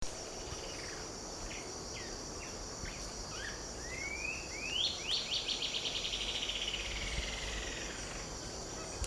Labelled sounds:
Bluish-slate Antshrike (Thamnomanes schistogynus)
- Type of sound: song
- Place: Rio Branco, Rio Branco, Acre, Brazil
- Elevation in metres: 160
- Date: 2014-08-15 15:39
- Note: Parque Zoobotânico da Universidade Federal do Acre